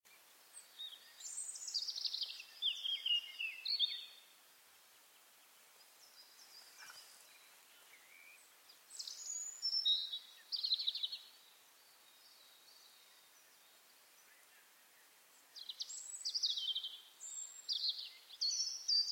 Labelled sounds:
European Robin (Erithacus rubecula)
- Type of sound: song
- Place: Heidenheim (near Sontheim), Stuttgart, Baden-Wurttemberg, Germany
- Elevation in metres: 500
- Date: 2014-03-30 18:30
- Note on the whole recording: Mixed forest